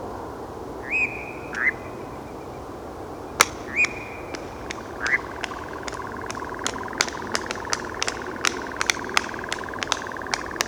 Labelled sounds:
European Nightjar (Caprimulgus europaeus)
- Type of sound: flight call, nocturnal flight call, song
- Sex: female, male
- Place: Forêt de Sénart (near Montgeron), Essonne, Île-de-France, France
- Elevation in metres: 90
- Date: 2021-05-11 23:46
- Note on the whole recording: A pair. Flight calls, wing beats and song